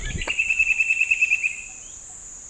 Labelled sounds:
Large Woodshrike (Tephrodornis virgatus)
- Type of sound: song
- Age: adult
- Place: Huai Mae Priang, Kaeng Krachan District, Phetchaburi, Thailand
- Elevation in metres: 360
- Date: 2022-01-30 09:00